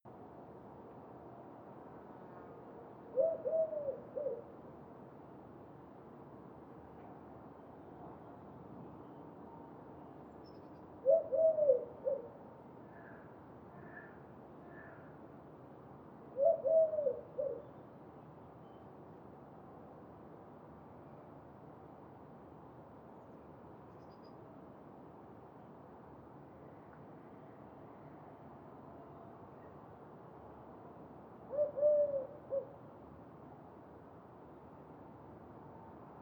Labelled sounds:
Eurasian Collared Dove (Streptopelia decaocto)
- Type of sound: song
- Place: Arnhem, Arnhem, Gelderland, Netherlands
- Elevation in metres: 10
- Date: 2016-07-25 06:25